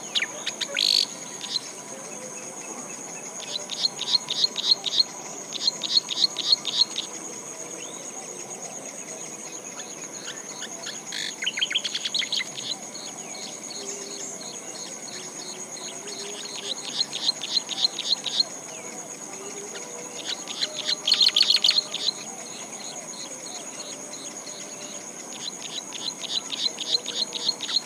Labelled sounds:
Plain Prinia (Prinia inornata)